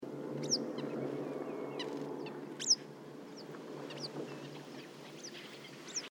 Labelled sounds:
Western Yellow Wagtail (Motacilla flava)
- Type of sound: flight call
- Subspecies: flavissima
- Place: Maldon District (near Tolleshunt D'Arcy), Essex, England, United Kingdom
- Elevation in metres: 0
- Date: 2017-09-01 19:00